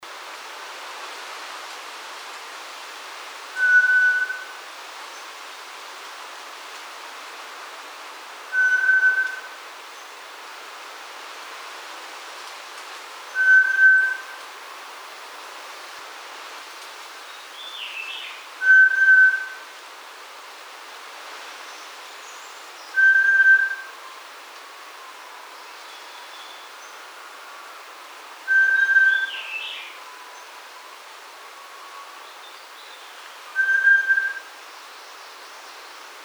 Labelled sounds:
Rufous-throated Partridge (Arborophila rufogularis)
- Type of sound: song
- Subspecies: annamensis
- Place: Mt Bidoup peak, Vietnam
- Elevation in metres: 2250
- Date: 2014-03-06 06:07